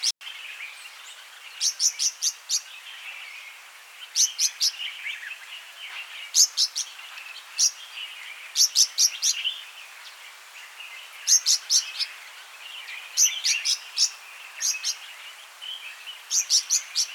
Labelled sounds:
White-eyed Slaty Flycatcher (Melaenornis fischeri)
- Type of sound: call
- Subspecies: fischeri
- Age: adult
- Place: Gakawa (near Gitinga Village), Kieni East, Wilaya ya Nyeri, Kenya
- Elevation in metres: 1900
- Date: 2022-08-25 10:00